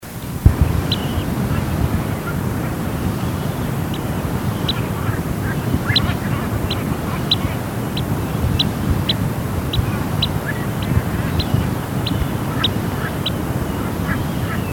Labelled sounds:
Cordilleran Canastero (Asthenes modesta)
- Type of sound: call
- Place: Puno: Abra La Raya, Peru
- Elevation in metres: 4350
- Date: 1987-03-25
- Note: Grassland, calling from the ground. Ref.: NK 1987 IIIB 163-167